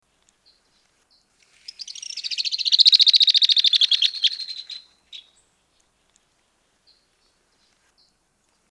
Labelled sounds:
Berlepsch's Canastero (Asthenes berlepschi)
- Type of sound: call, song
- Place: Sorata, La Paz, Bolivia
- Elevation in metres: 2800
- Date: 2013-08-25 11:50
- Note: song duet from the same pair as in XC146964